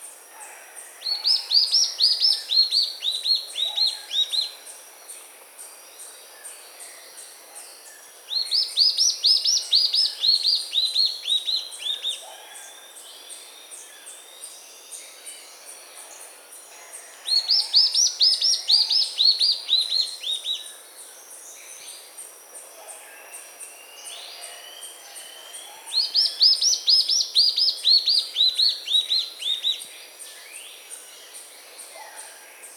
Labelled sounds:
Spot-backed Antbird (Hylophylax naevius)
- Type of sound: song
- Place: Reserva Natural La Isla Escondida, Orito, Putumayo, Colombia
- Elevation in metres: 850
- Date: 2018-12-28 06:30